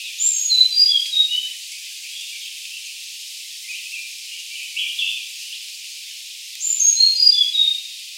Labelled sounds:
Tickell's Blue Flycatcher (Cyornis tickelliae)
- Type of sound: song
- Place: Phu Foi Lom, National Park, Tambon Thap Kung, Amphoe Nong Saeng, Chang Wat Udon Thani, Thailand
- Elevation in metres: 550
- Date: 2018-05-04 07:00